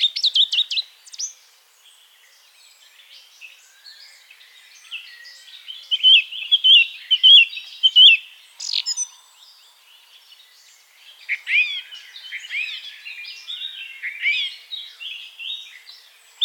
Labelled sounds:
Song Thrush (Turdus philomelos)
- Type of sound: song